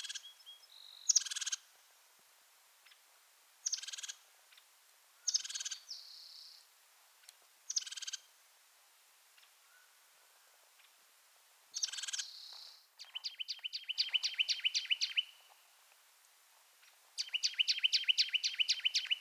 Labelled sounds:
Juniper Titmouse (Baeolophus ridgwayi)